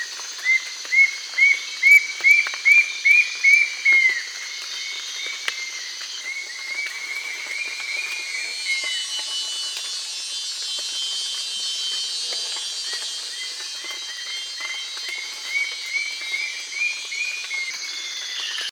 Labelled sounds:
Citron-bellied Attila (Attila citriniventris)
- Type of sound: song